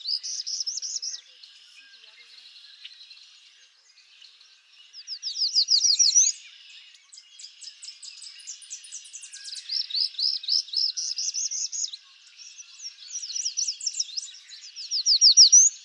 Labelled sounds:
Northern Parula (Setophaga americana)
- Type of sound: song